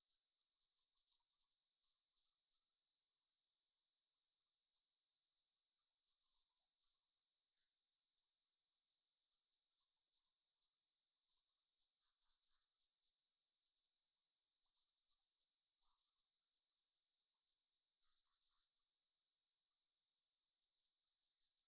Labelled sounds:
Goldcrest (Regulus regulus)
- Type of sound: call